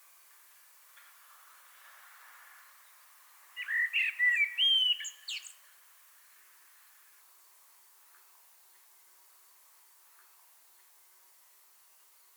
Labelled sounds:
Common Blackbird (Turdus merula)
- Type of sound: song